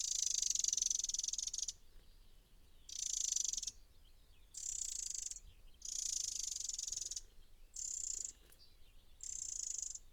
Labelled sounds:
Eurasian Wren (Troglodytes troglodytes)
- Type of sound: call
- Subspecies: troglodytes
- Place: Ryedale District (near West Heslerton), North Yorkshire, England, United Kingdom
- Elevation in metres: 160
- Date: 2018-07-04 05:54
- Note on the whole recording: Wren call ... not filtered ... parabolic ... background noise ... up to four birds calling